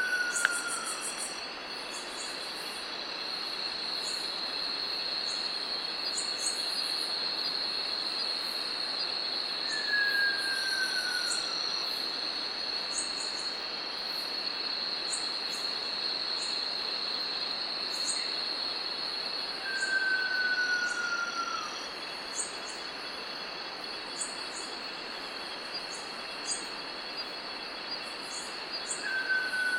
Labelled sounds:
Javan Frogmouth (Batrachostomus javensis)
- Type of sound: song